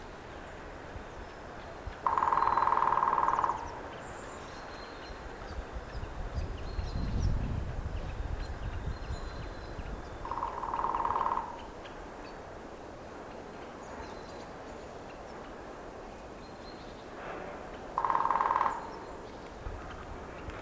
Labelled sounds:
Grey-headed Woodpecker (Picus canus)
- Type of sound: drumming
- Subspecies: canus
- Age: adult
- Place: Buda Hills, Budapest, Hungary
- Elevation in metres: 450
- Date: 2020-02-25 09:45
- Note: Same bird as XC530158 and XC530161. Bird on snag in tall beech tree, in mixed broad-leaved woodland. Recording not edited in any way